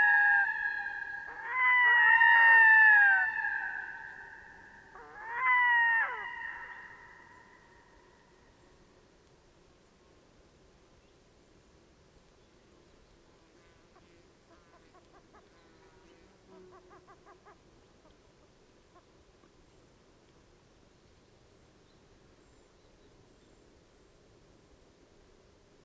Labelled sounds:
Red-throated Loon (Gavia stellata)
- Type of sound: call